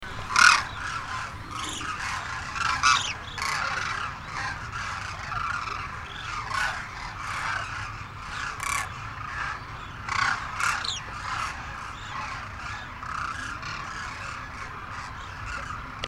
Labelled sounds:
Demoiselle Crane (Grus virgo)
- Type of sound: flight call
- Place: Khichan, Jodhpur, Rajasthan, India
- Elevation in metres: 220
- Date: 2013-01-23 07:55